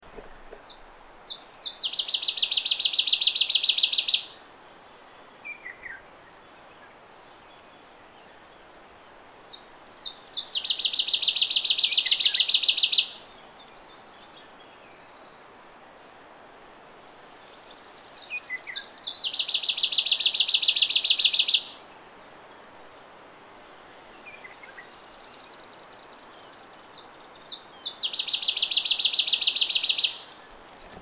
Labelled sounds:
Barratt's Warbler (Bradypterus barratti)
- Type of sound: song
- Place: Woodbush Forest Reserve, Mopani, Limpopo, South Africa
- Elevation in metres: 1400
- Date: 2019-01-05 05:39